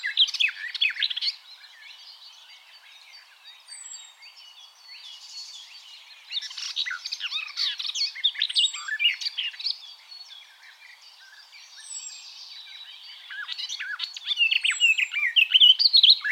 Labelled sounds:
Garden Warbler (Sylvia borin)